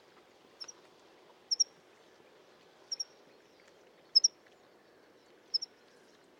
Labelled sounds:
Meadow Pipit (Anthus pratensis)
- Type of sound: alarm call
- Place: Wageningen, Wageningen, Gelderland, Netherlands
- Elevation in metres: 10
- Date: 2017-06-17 06:30
- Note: Bird flying over grass, and often perching on small tree, at close distance from the observer